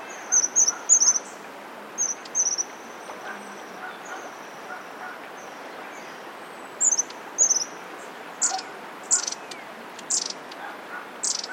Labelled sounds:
Long-tailed Tit (Aegithalos caudatus)